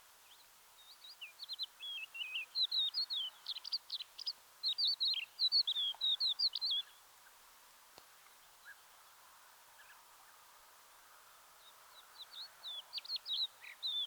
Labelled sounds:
Crested Lark (Galerida cristata)
- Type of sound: song
- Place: Gmina Jerzmanowa (near Glogow), Głogów County, Lower Silesian Voivodeship, Poland
- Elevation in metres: 140
- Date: 2021-06-05 19:20
- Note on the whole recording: sandpit